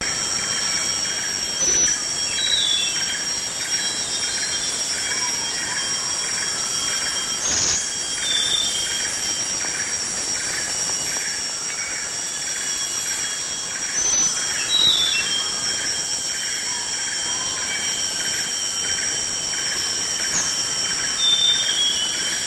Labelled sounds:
Grey-chested Jungle Flycatcher (Cyornis umbratilis)
- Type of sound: song
- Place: Sabah; Danum Valley, near the Bole River, Malaysia
- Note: Previously published on AVoCet as AV5580. Certainty: 100%. ID determined by: not specifically indicated; recordist normally sees birds recorded and indicates if any question. GPS: rough estimate from Google Earth. Recorded September 1990